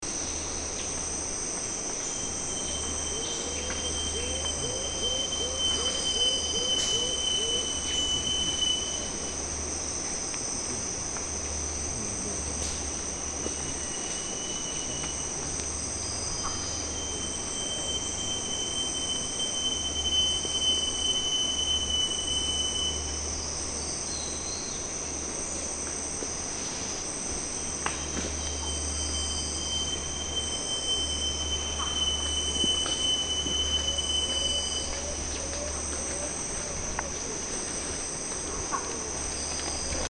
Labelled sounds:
Blue Jewel-babbler (Ptilorrhoa caerulescens)
- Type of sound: song
- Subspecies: neumanni
- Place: Nimbokrang, Papua, Indonesia
- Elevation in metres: 70
- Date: 2014-07-28 11:45
- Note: Probably same bird as XC209646